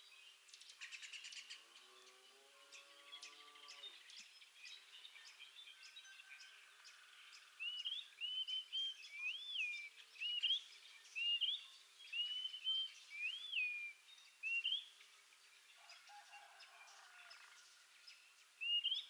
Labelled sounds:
Greater Pewee (Contopus pertinax)
- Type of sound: dawn song